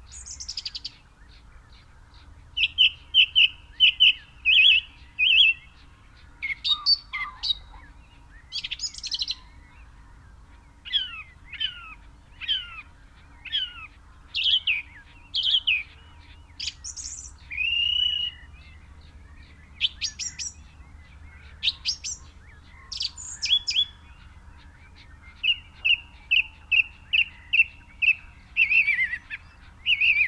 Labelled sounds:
Song Thrush (Turdus philomelos)
- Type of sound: song